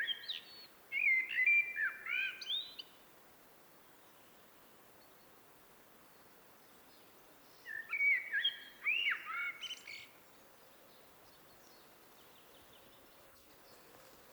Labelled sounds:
Common Blackbird (Turdus merula)
- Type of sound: song